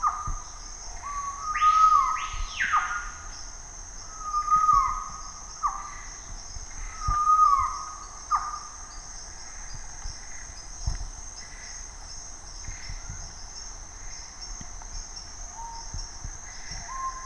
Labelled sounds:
Pavonine Quetzal (Pharomachrus pavoninus)
- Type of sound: song